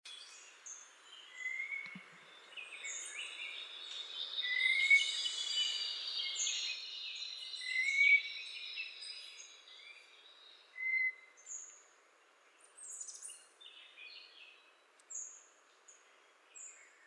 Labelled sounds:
Ruddy-capped Nightingale-Thrush (Catharus frantzii)
- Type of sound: call
- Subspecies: chiapensis
- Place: Campamento El Triunfo, Chiapas, Mexico
- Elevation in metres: 2000
- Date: 2015-03-25 06:31
- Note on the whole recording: 1st recording of this individual; ID later by Amy McAndrews and Jorge Montejo; subspecies my best guess (I find Phillips 1991 unclear versus alticola)